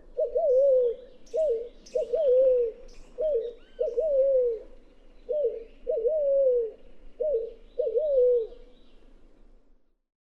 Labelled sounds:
Pale-vented Pigeon (Patagioenas cayennensis)
- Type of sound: song